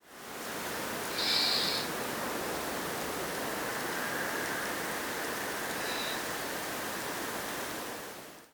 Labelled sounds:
Western Barn Owl (Tyto alba)
- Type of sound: begging call
- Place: Luz de Tavira (near Luz (Luz de Tavira)), Tavira, Faro, Portugal
- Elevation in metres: 40
- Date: 2023-02-06 00:52